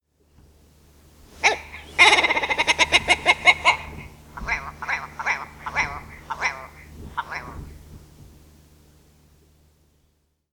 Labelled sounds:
Willow Ptarmigan (Lagopus lagopus)
- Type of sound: flight call
- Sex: male
- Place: Dønna, Nordland, Norway
- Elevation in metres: 240
- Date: 2015-05-19 22:30